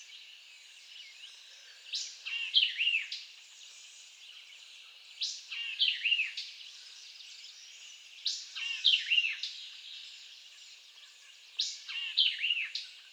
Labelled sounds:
White-eyed Vireo (Vireo griseus)
- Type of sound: dawn song